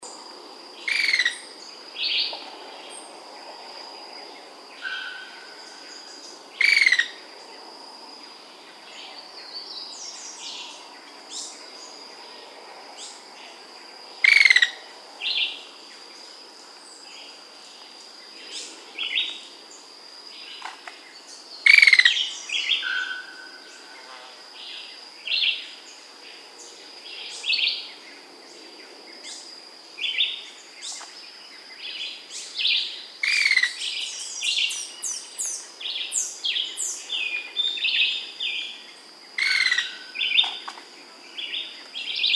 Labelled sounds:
Eye-ringed Tody-Tyrant (Hemitriccus orbitatus)
- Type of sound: song
- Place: Serra da Cantareira, Guarulhos, Sao Paulo state, Brazil
- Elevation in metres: 950
- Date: 2000-10-21 07:52
- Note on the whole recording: montane forest - same individual as recorded in XC313124